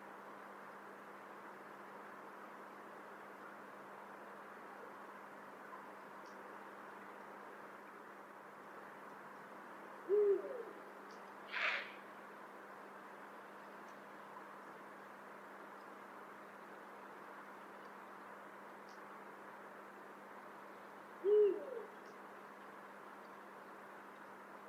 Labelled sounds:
Eurasian Eagle-Owl (Bubo bubo)